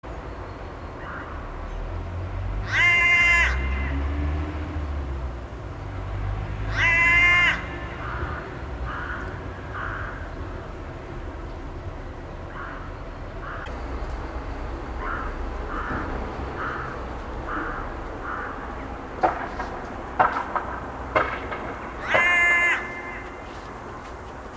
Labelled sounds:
Hooded Crow (Corvus cornix)
- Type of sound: call, song
- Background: Rook (Corvus frugilegus)
- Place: Башмачникова (near Cheboksary), gorod Cheboksary, Chuvashia, Russian Federation
- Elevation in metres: 160
- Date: 2018-10-18 10:30